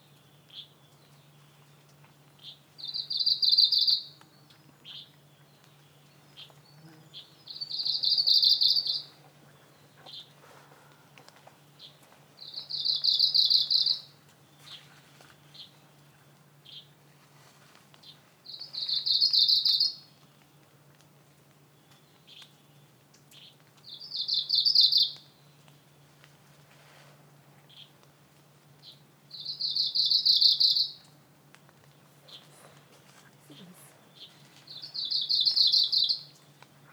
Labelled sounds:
Japanese Leaf Warbler (Phylloscopus xanthodryas)
- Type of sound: song